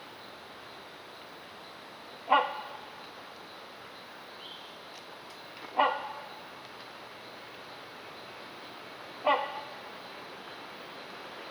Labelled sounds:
Rhinoceros Hornbill (Buceros rhinoceros)
- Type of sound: song